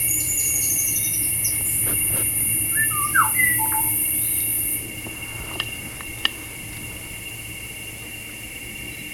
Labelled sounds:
Black-bellied Wren (Pheugopedius fasciatoventris)
- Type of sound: song
- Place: Carara National Park, Puntarenas Province, Costa Rica
- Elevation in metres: 20
- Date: 2020-03-03 10:30